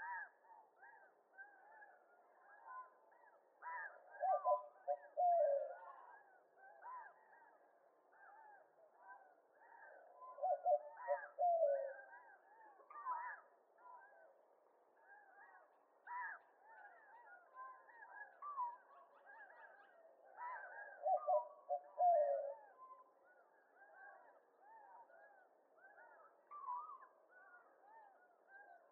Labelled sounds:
White-winged Dove (Zenaida asiatica)
- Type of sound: song